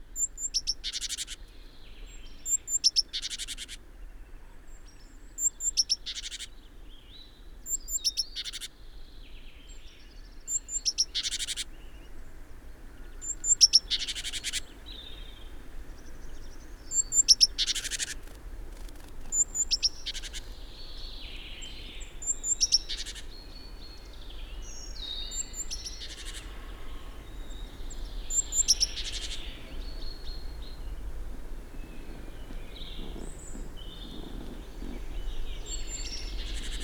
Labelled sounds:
Great Tit (Parus major)
- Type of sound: song
- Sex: male
- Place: Dervaig, Argyll and Bute, Scotland, United Kingdom
- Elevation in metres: 0
- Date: 2013-04-19 07:28